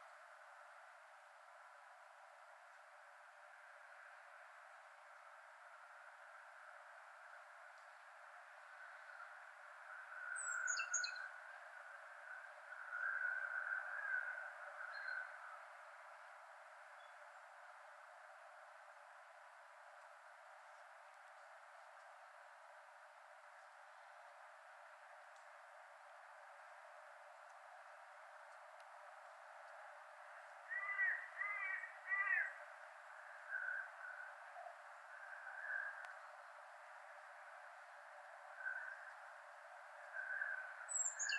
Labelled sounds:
Carrion Crow (Corvus corone)
- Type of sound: call